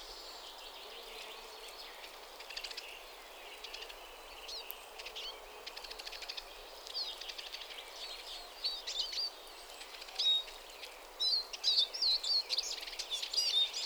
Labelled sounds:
Eurasian Siskin (Spinus spinus)